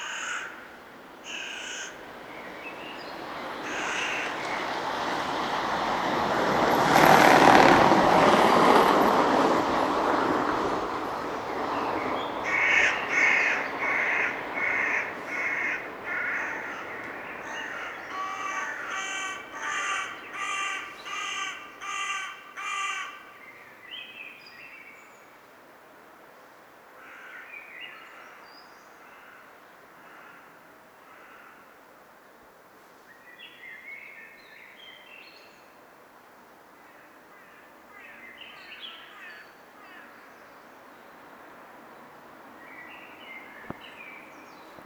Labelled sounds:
Hooded Crow (Corvus cornix)
- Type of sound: call